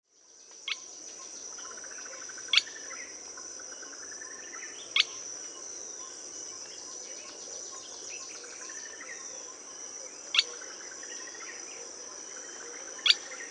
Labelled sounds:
Red-chested Goshawk (Accipiter toussenelii)
- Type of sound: song
- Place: Atewa Farmbush, Sagyimase, Ghana
- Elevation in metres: 300
- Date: 2017-11-13 06:30